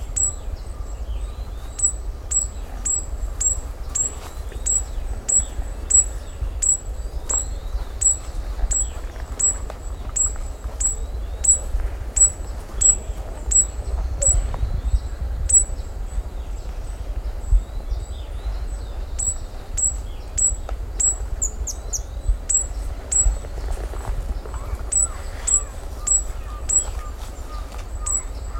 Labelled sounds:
White-bellied Hummingbird (Elliotomyia chionogaster)
- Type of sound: song